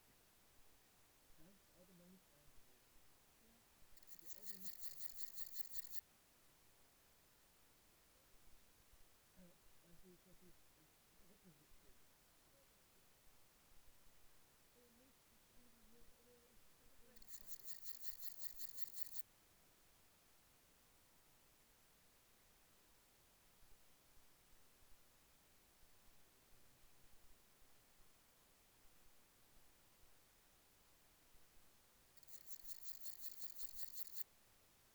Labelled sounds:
Panaitoliko Greek Bush-cricket (Parnassiana panaetolikon)
- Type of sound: calling song